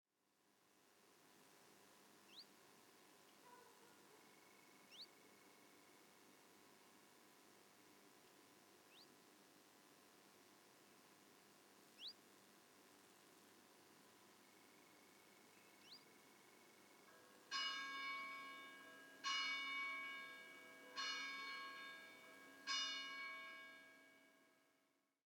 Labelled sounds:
Common Chiffchaff (Phylloscopus collybita)
- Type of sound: nocturnal flight call
- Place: El Baix Camp (near Riudecols), Tarragona, Catalunya, Spain
- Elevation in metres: 320
- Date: 2021-10-05 02:00